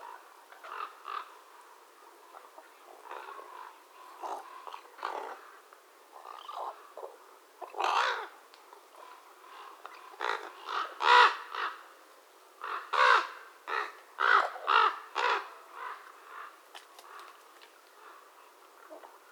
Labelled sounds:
Northern Raven (Corvus corax)